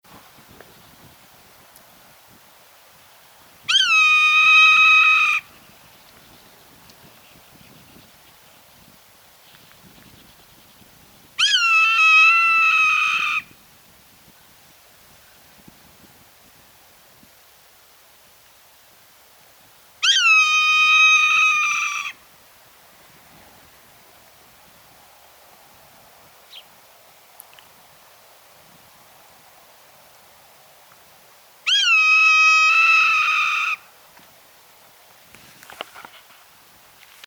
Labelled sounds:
Swainson's Hawk (Buteo swainsoni)
- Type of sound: call
- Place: Miller Lane, Lyon County, Nevada, United States
- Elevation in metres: 1300
- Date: 2018-05-01 16:00